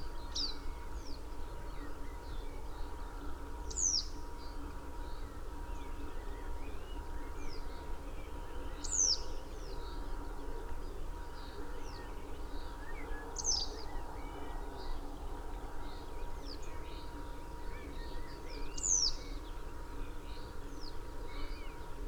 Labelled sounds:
Western Yellow Wagtail (Motacilla flava)
- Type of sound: call